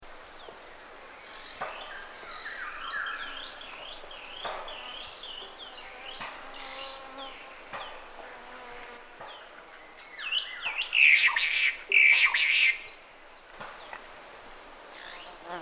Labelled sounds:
Retz's Helmetshrike (Prionops retzii)
- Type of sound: call
- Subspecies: tricolor
- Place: Dzalanyama Forest Reserve, southern access road, Central Region, Malawi
- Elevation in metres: 1200
- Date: 2015-11-26 12:28
- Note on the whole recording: Small group foraging near the ground